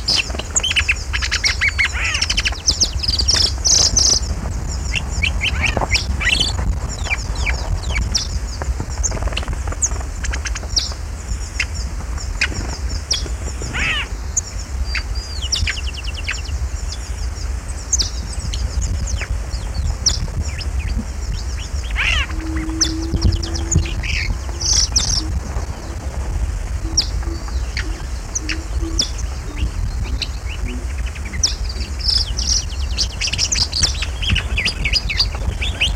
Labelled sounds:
Citron-headed Yellow Finch (Sicalis luteocephala)
- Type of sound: song